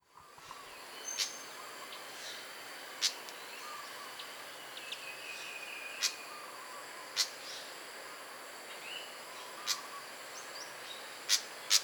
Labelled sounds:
Malaysian Pied Fantail (Rhipidura javanica)
- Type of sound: alarm call, flight call
- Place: Sumatra, Kabupaten Pelalawan, Riau, Indonesia
- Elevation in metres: 10
- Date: 2020-08-16 08:30
- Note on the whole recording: Two individuals were vocalizing from nearby branches and shrubs. They would make the "harsh" grating sounds when flying and in a perched position Recording Device: Zoom H4n pro Microphone: Sennheiser ME66 Modification: Low pass filter 1500hz Noise reduction Amplify to -6dB